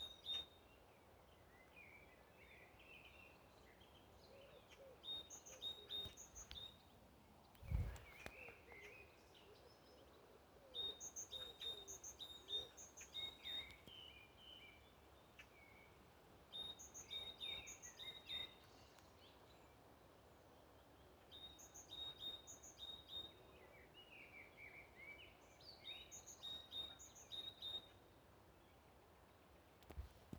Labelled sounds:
Great Tit (Parus major)
- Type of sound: song